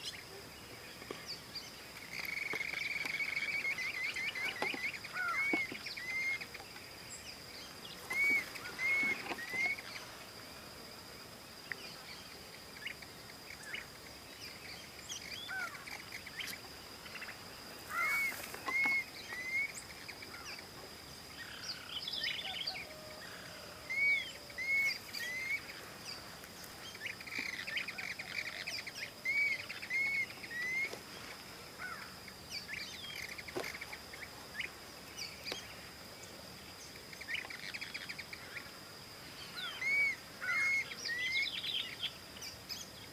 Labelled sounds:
Planalto Tyrannulet (Phyllomyias fasciatus)